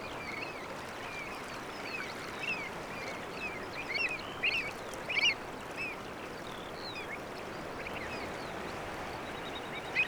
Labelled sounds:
Pied Avocet (Recurvirostra avosetta)
- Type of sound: call